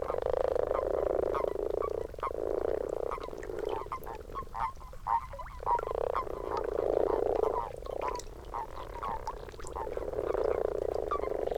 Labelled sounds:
Common Frog (Rana temporaria)
- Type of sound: advertisement call